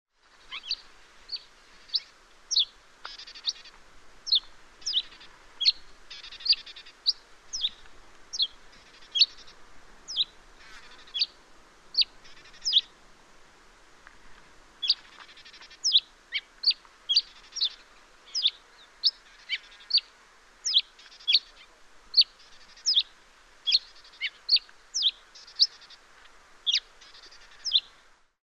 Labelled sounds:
Saxaul Sparrow (Passer ammodendri)
- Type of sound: song
- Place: Topar, Kazakhstan
- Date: 2023-05-25 12:00